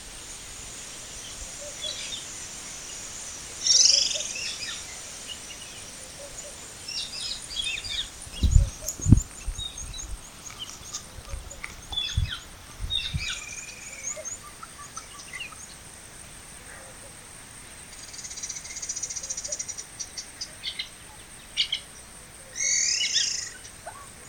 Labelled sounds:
Chestnut-bellied Starling (Lamprotornis pulcher)